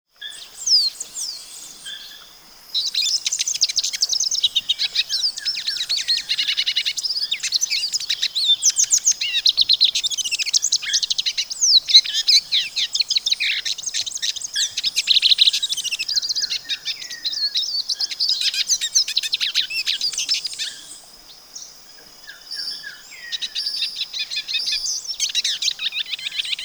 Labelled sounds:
Olivaceous Siskin (Spinus olivaceus)
- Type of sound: song
- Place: Wildsumaco, 5km NW Guagua Sumaco, Napo, Ecuador
- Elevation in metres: 1450
- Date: 2011-02-23 14:50
- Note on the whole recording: Natural vocalization. LOTS of mimicry!